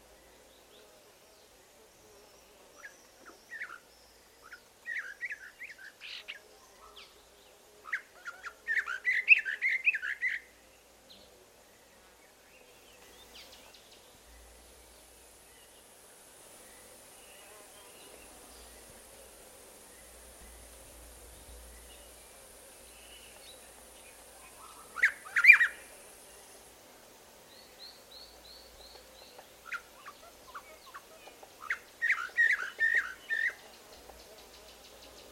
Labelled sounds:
Red-capped Robin-Chat (Cossypha natalensis)